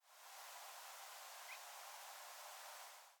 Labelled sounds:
Spotted Crake (Porzana porzana)
- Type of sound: nocturnal flight call, nocturnal flight call
- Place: Tarnos, Landes, Nouvelle-Aquitaine, France
- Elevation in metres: 40
- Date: 2020-04-01 01:20
- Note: Filters used : high pass filter : 1000 kHz - 36 dB, amplify : 10dB, fade in, fade out